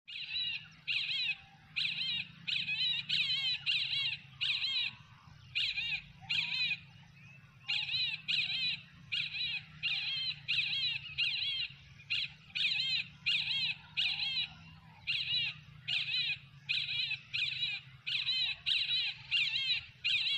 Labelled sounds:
Northern Pied Babbler (Turdoides hypoleuca)
- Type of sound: call
- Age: adult
- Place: Mandegee farm, oloitoktok, Kenya
- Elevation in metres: 1500
- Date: 2020-12-13 18:06
- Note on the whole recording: a single bird calling on top of a bush while the rest of the group is foraging on the ground